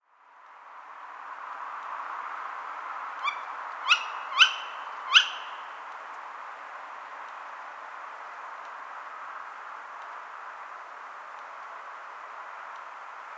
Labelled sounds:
Tawny Owl (Strix aluco)
- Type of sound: call
- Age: adult
- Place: Holjamäki, Tuusula, Uusimaa, Finland
- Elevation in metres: 70
- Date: 2021-11-04 21:00
- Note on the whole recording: Calling for some minutes. The couple has occupied this territory at least since 2015. With high pass filter some background noise was eliminated